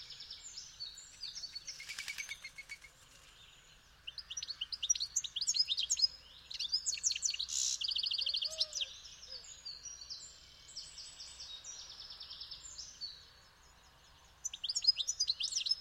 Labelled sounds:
European Goldfinch (Carduelis carduelis)
- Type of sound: call